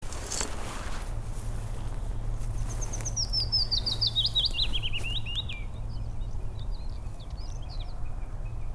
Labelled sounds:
Willow Warbler (Phylloscopus trochilus)
- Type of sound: song
- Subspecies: yakutensis
- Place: Noyabrsk, Gorod Noyabr'sk, Yamalo-Nenetskiy, Russian Federation
- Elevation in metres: 90
- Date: 2018-06-04 08:00